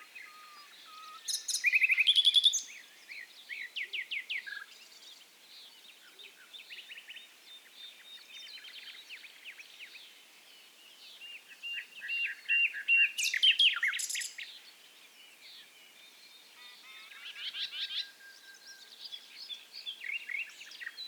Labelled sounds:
Common Nightingale (Luscinia megarhynchos)
- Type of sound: song